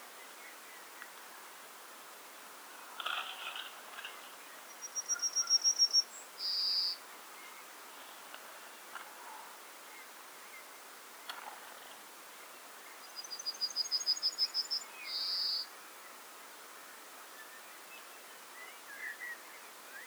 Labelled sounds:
Yellowhammer (Emberiza citrinella)
- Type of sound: song